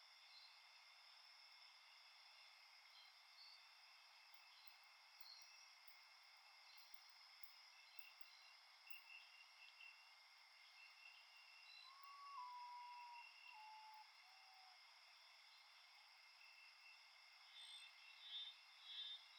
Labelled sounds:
Common Potoo (Nyctibius griseus)
- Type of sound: song